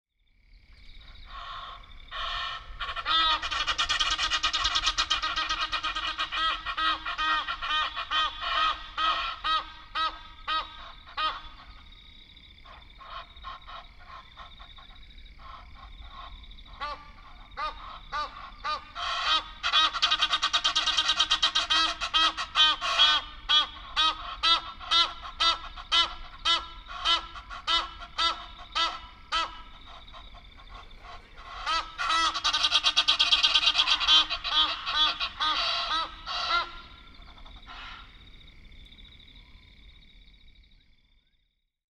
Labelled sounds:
Egyptian Goose (Alopochen aegyptiaca)
- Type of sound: call
- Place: Manyeleti Game Reserve, South Africa
- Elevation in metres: 360
- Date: 2023-09-01 04:30